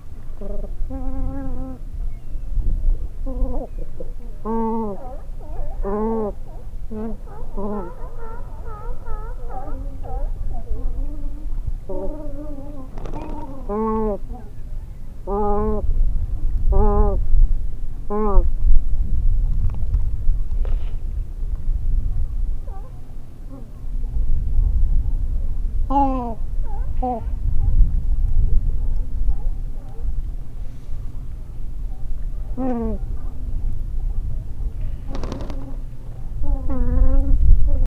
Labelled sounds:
Pelagic Cormorant (Urile pelagicus)
- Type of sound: call